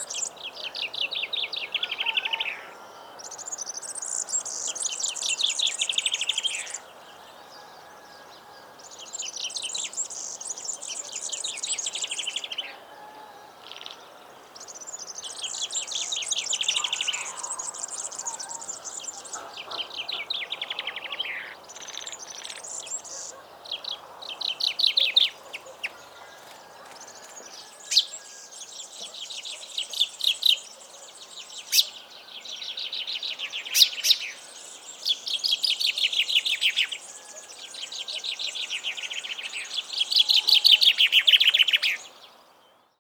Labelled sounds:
Common Chaffinch (Fringilla coelebs)